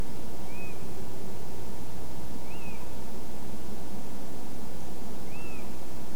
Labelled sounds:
Little Owl (Athene noctua)
- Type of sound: call
- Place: Beaumont-lès-Valence, Drôme, Auvergne-Rhône-Alpes, France
- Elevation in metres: 150
- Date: 2020-04-15 02:15